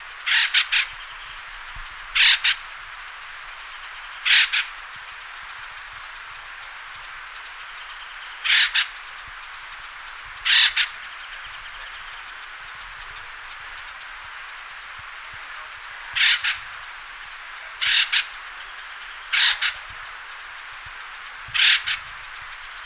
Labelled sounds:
Acorn Woodpecker (Melanerpes formicivorus)
- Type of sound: call
- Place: Madera Canyon area, AZ, United States
- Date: 2007-02-16 09:15
- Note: ID certainty 100%. (Archiv. tape 500 side A track 195 seq. A)